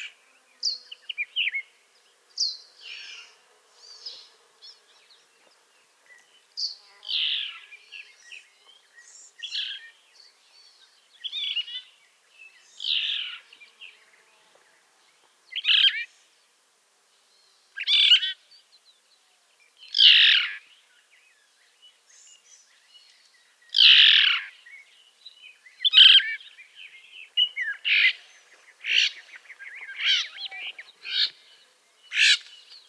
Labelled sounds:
Phainopepla (Phainopepla nitens)